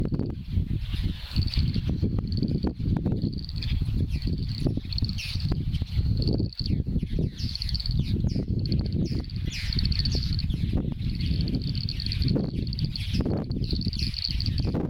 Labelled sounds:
South African Cliff Swallow (Petrochelidon spilodera)
- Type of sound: call
- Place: Bridge at stream, Cradock road, Eastern Cape, South Africa
- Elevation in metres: 1100
- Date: 2018-02-14 11:00
- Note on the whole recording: Colony under bride